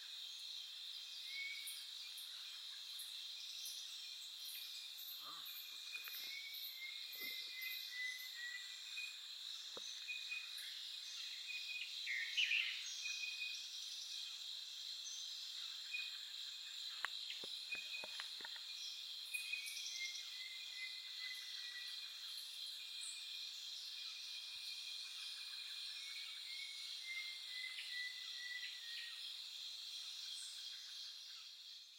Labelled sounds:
Yellow Longbill (Macrosphenus flavicans)
- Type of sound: song